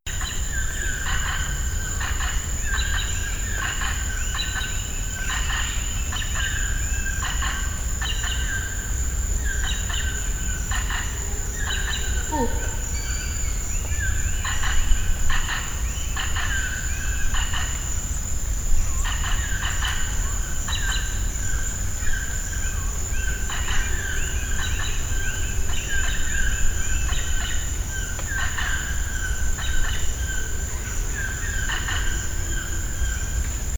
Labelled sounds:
Southern Mealy Amazon (Amazona farinosa)
- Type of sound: song
- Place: Pipeline Road, Soberania National Park, Panama
- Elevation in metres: 70
- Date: 2017-03-03 07:06